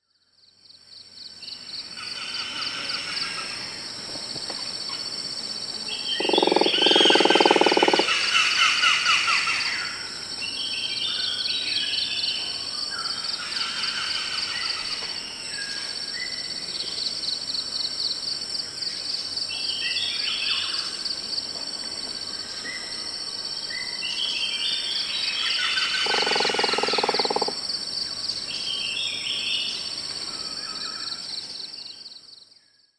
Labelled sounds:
Olive-backed Woodpecker (Gecinulus rafflesii)
- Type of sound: drumming, song
- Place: Taman Negara, Sungai Relau, Merapoh, Pahang, Malaysia
- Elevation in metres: 180
- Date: 2014-03-06 07:30